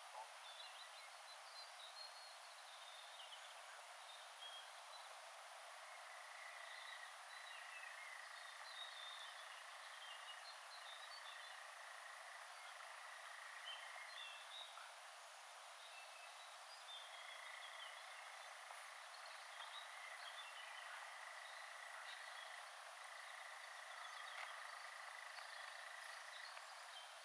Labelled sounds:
European Nightjar (Caprimulgus europaeus)